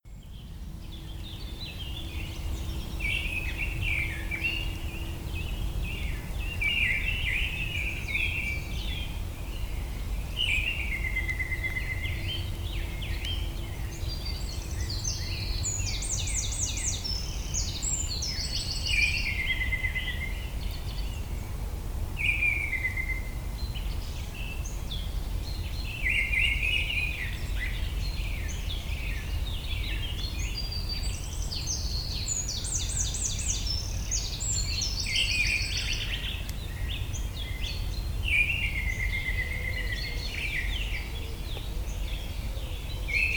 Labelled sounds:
Mistle Thrush (Turdus viscivorus)
- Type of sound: song
- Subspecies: viscivorus
- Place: La Passon, Thoiry, Ain, France
- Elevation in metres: 650
- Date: 2013-05-13 08:00
- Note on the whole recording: Slightly more musical singer than most Mistle Thrushes here